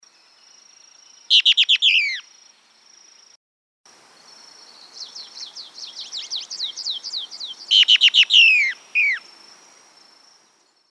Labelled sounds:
Plain-crested Elaenia (Elaenia cristata)
- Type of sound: Call
- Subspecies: cristata
- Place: Tiradentes. Serra de São José, Brazil
- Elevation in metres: 1050
- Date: 2001-03-16 07:00
- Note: Cerrado. Two natural calls by single bird on top of bush. 75 secs excised between the calls. This is Call A in our DVD-ROM 'Birds of Brazil'